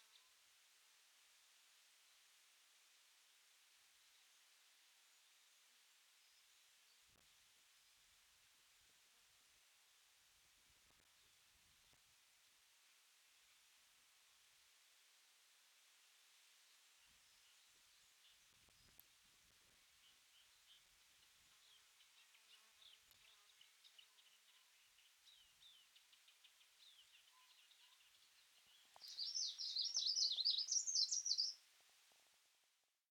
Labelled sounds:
Two-barred Warbler (Phylloscopus plumbeitarsus)
- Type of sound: song